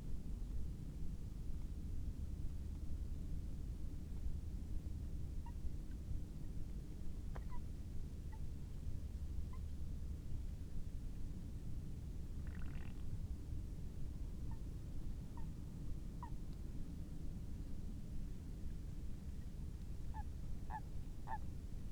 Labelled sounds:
Common Toad (Bufo bufo)
- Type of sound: advertisement call